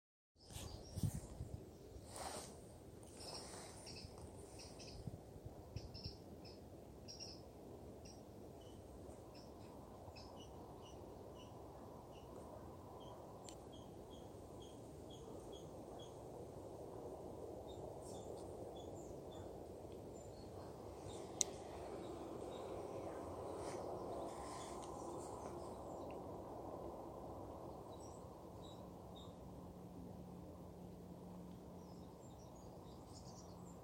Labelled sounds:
Eurasian Wren (Troglodytes troglodytes)
- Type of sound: call
- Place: Stockholm, Stockholm Municipality, Stockholms län, Sweden
- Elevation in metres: 10
- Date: 2020-09-23 13:00